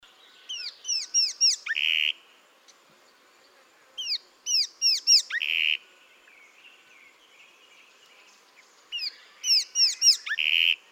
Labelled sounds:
Rattling Cisticola (Cisticola chiniana)
- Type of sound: song
- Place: Gwabi River Lodge, Chirundu, Southern Province, Zambia
- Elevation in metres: 400
- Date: 2021-12-23